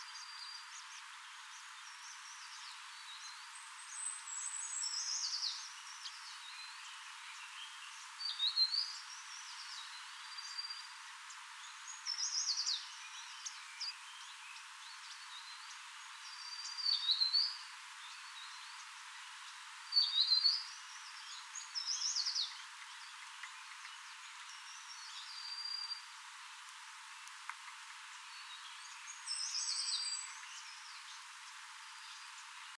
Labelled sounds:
Grey-headed Canary-flycatcher (Culicicapa ceylonensis)
- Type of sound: song